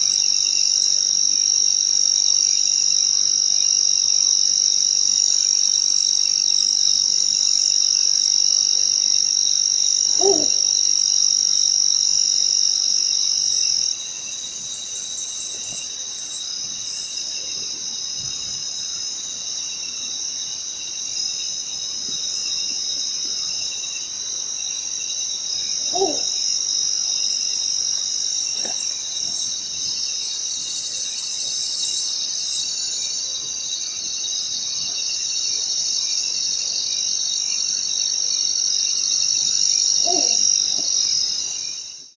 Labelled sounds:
Black-banded Owl (Strix huhula)
- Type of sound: call